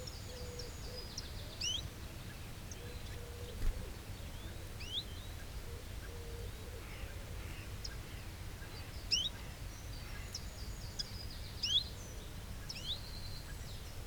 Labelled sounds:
Common Chiffchaff (Phylloscopus collybita)
- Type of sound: call